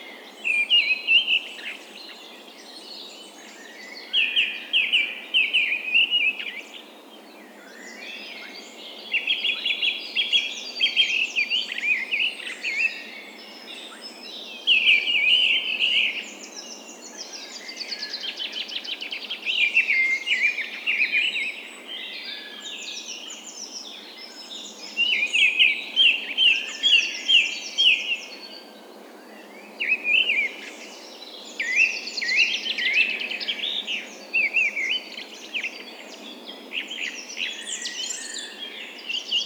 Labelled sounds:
Song Thrush (Turdus philomelos)
- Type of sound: song